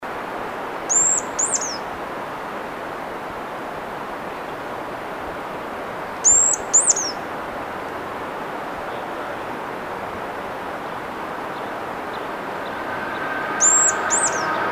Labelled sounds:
Tawny-rumped Tyrannulet (Phyllomyias uropygialis)
- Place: Abra Malaga W slope, Peru
- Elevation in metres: 3840
- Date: 2008-07-23 07:00